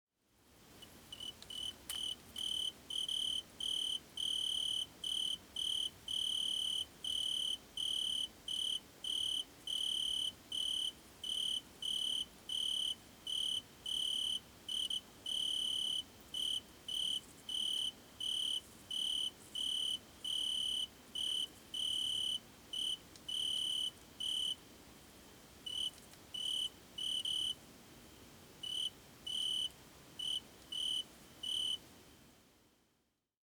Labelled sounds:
Tree Cricket (Oecanthus pellucens)
- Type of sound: song
- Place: Embres-et-Castelmaure, Aude, Occitanie, France
- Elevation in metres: 440
- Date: 2022-08-04 21:35